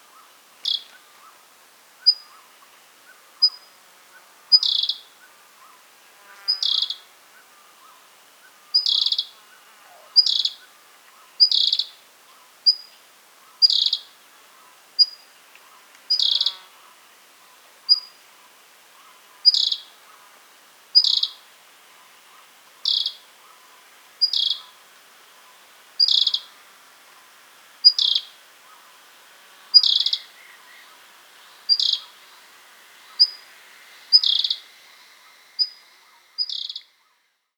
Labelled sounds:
Little Pied Flycatcher (Ficedula westermanni)